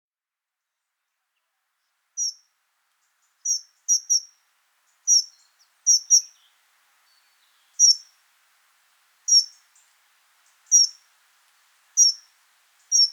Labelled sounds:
Dunnock (Prunella modularis)
- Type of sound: call
- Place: Ten Boer, Ten Boer, Groningen, Netherlands
- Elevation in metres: 0
- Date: 2021-10-24 09:42